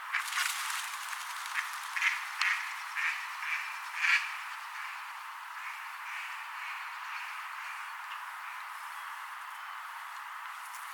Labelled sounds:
Mallard (Anas platyrhynchos)
- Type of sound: call, wing whistle
- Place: Hawk Rise Sanctuary (near Linden), Union County, New Jersey, United States
- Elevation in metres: 0
- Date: 2022-03-16 07:30